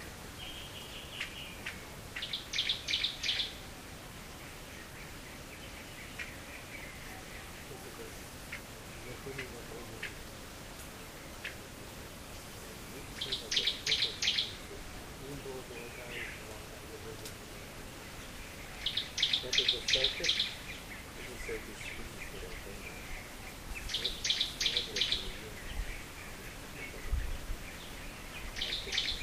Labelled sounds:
Grey-backed Camaroptera (Camaroptera brevicaudata)
- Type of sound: call